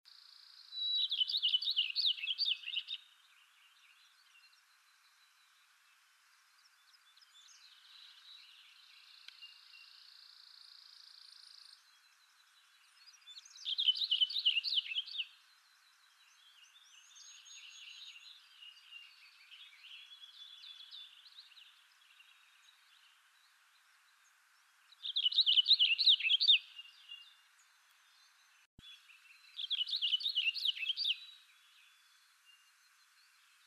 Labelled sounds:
Cassin's Finch (Haemorhous cassinii)
- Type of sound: song
- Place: Wheeler Peak CG, Great Basin NP, Nevada, United States
- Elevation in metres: 3000
- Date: 2018-06-08 05:24
- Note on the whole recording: not seen; different from any recorded before; interval shortened at 0:28 by one minute